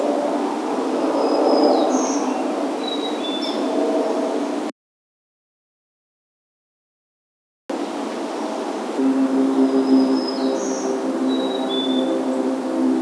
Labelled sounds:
Black-throated Green Warbler (Setophaga virens)
- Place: Fort Snelling Unorganized Territory (near Minneapolis), Hennepin County, Minnesota, United States
- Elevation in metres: 260
- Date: 2023-05-17 12:00